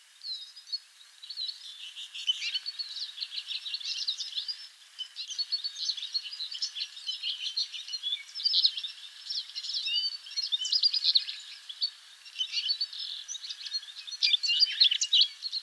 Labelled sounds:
Lawrence's Goldfinch (Spinus lawrencei)